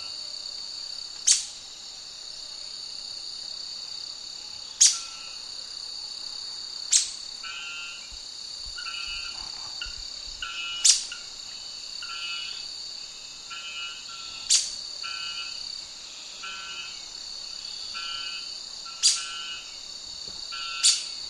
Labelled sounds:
Chestnut-crowned Gnateater (Conopophaga castaneiceps)
- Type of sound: call